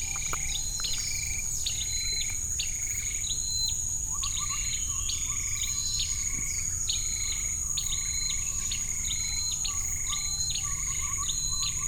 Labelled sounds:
Dark-necked Tailorbird (Orthotomus atrogularis)
- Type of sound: song